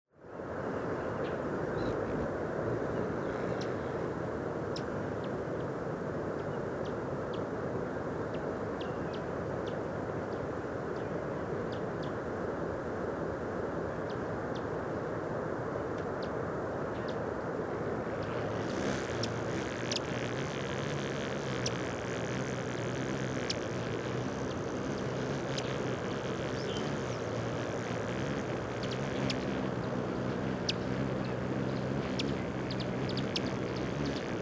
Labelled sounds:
Lucifer Sheartail (Calothorax lucifer)
- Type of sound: call, wing noise
- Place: Laguna Meadows Trail, Big Bend National Park, Brewster Co., Texas, United States
- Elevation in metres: 2000
- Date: 2011-06-20 18:11